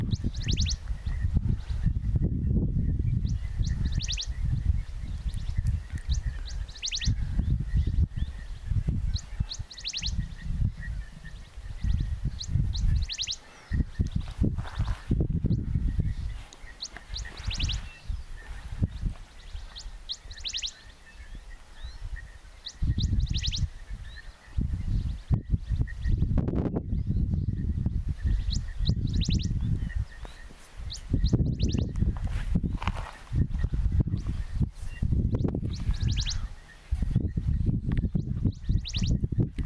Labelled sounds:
Wailing Cisticola (Cisticola lais)
- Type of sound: call
- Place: Bo-Rhebokvlei, Haernersburg, Limpopo, South Africa
- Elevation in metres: 1600
- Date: 2022-11-14 10:00